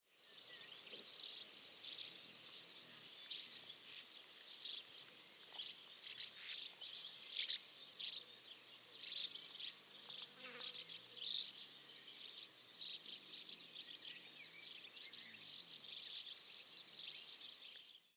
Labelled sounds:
Sand Martin (Riparia riparia)
- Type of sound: flight call
- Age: adult
- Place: Ribera d'Ebre (near Garcia), Tarragona, Catalunya, Spain
- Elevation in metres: 50
- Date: 2021-06-06 18:30
- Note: nestlings begging calls